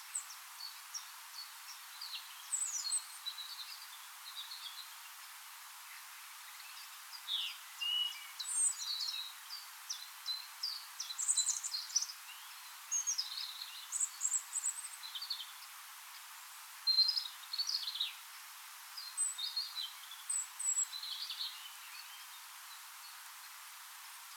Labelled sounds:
European Robin (Erithacus rubecula)
- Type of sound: song